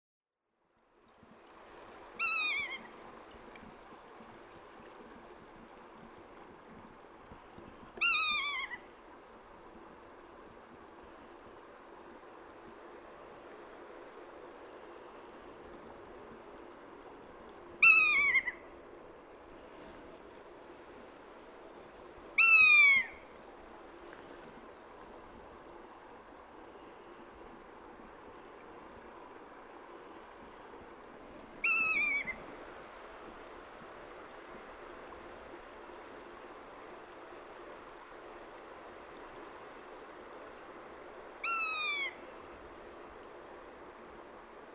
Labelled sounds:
Rough-legged Buzzard (Buteo lagopus)
- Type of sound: alarm call
- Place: Tynset, Hedmark, Norway
- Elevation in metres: 950
- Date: 2014-06-15 02:15